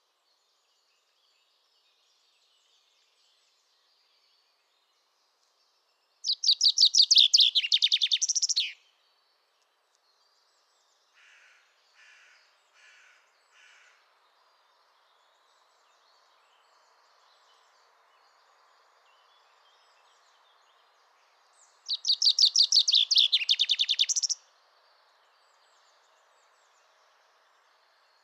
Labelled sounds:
Common Chaffinch (Fringilla coelebs)
- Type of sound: song